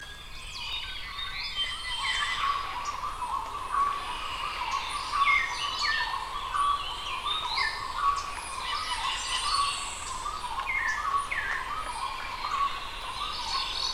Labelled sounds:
Spotted Wood Quail (Odontophorus guttatus)
- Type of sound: song
- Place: Valle Nacional road, Oaxaca, Mexico
- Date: 2003-04-16 07:15
- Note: ID certainty 100%. (Archiv. tape 167 side B track 43 seq. A)